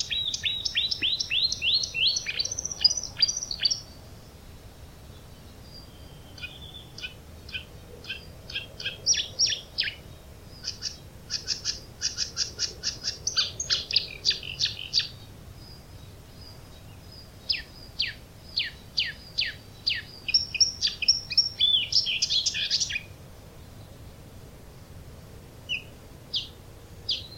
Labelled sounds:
Marsh Warbler (Acrocephalus palustris)
- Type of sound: song